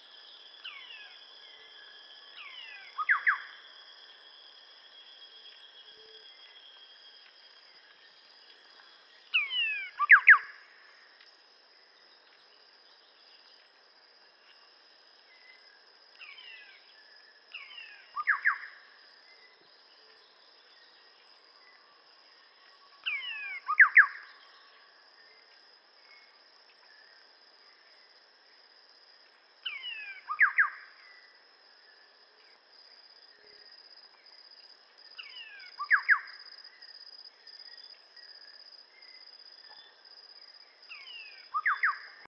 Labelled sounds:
Moustached Wren (Pheugopedius genibarbis)